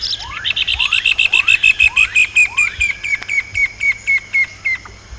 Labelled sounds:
Pale-legged Hornero (Furnarius leucopus)
- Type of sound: song
- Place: Cocha Cashu Biological Station, Manu National Park, Peru
- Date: 2001-09-08
- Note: single song. Habitat: Evergreen lowland forest, Flood plain forest. Ref: CC6B170